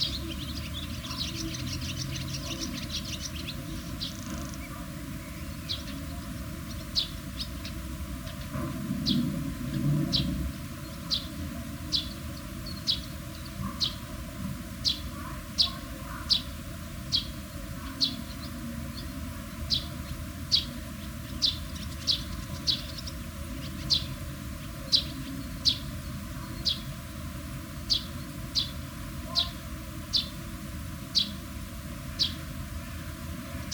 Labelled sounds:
Barn Swallow (Hirundo rustica)